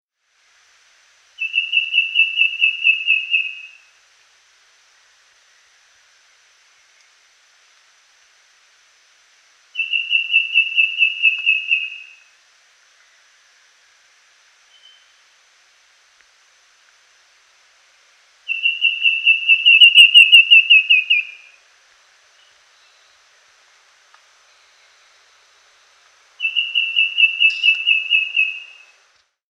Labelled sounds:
Allpahuayo Antbird (Percnostola arenarum)
- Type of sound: song
- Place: Allpahuayo - Mishana Reserve, Loreto, Peru
- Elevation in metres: 120
- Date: 2010-07-20 7:00